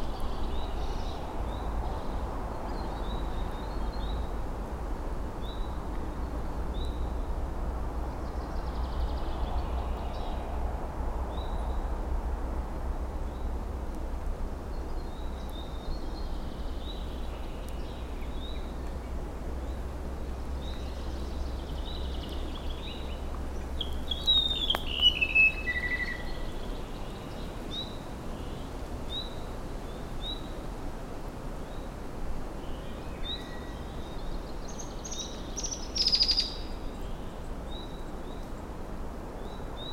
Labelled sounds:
Yellowhead (Mohoua ochrocephala)
- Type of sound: song